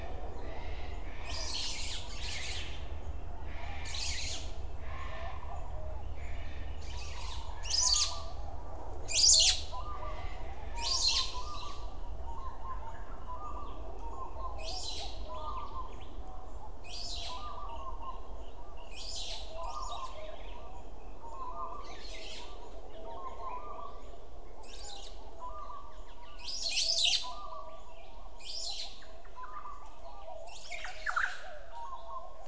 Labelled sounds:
White-bellied Cuckooshrike (Coracina papuensis)
- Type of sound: call
- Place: Mardugal, Kakadu, West Arnhem Shire, Northern Territory, Australia
- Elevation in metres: 20
- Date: 2018-05-11 6:50
- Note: Quite loud calls.... not sure about Oriole yet, but likely that one